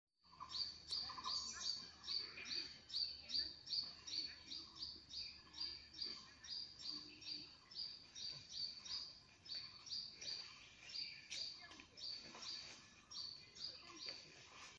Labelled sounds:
Brown-throated Sunbird (Anthreptes malacensis)
- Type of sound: song
- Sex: male
- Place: Xishuangbanna Daizuzizhizhou, Yunnan Sheng, China
- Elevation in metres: 550
- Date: 2019-01-25 13:30